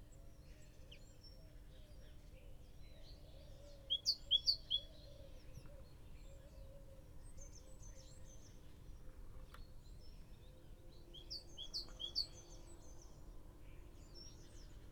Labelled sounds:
Great Tit (Parus major)
- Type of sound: call